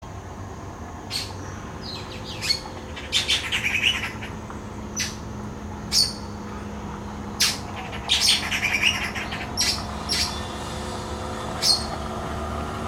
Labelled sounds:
Black-headed Saltator (Saltator atriceps)
- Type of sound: song
- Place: Arenal Observatory Lodge, Fortuna, Costa Rica
- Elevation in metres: 260
- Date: 2017-01-14 09:00